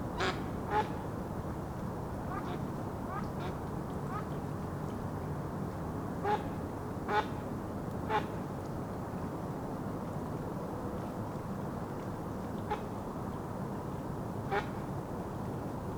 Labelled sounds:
Mallard (Anas platyrhynchos)
- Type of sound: call